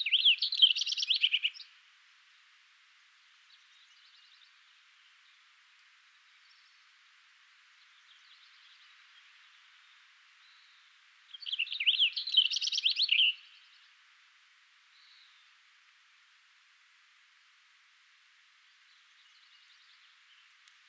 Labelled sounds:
Cassin's Finch (Haemorhous cassinii)
- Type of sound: song